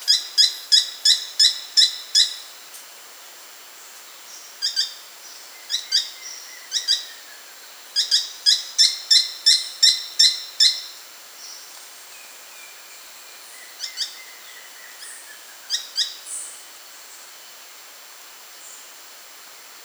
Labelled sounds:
Buff-throated Tody-Tyrant (Hemitriccus rufigularis)
- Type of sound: song?